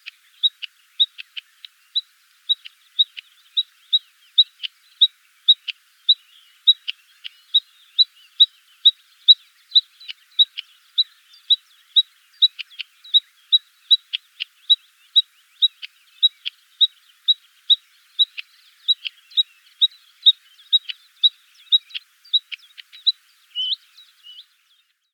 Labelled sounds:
Bluethroat (Luscinia svecica)
- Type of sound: alarm call